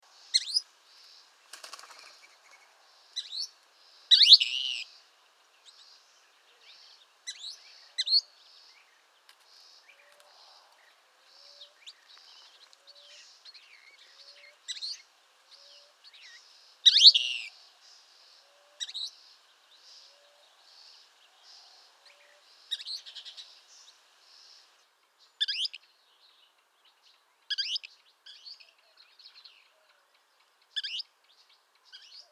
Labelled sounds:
Thick-billed Kingbird (Tyrannus crassirostris)
- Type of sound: begging call, call
- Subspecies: pompalis
- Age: adult, juvenile
- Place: Portal, Arizona, United States
- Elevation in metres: 1400
- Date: 2022-07-31 06:07
- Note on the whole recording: family group, two fledged young and two adults feeding the young; interval shortened at 0:25, after which almost entirely juvenile calling, with an excited period at 1:08, I think when it got fed; shortened again at 2:07, more juvenile; interval shortened at 5:08, after which adult calls, a long, piping trill after 5:55, and a young bird being fed after 6:10; shortened at 6:26 for two more adult calls